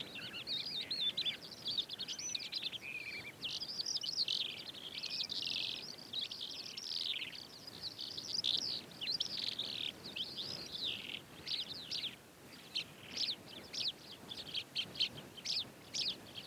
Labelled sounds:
Calandra Lark (Melanocorypha calandra)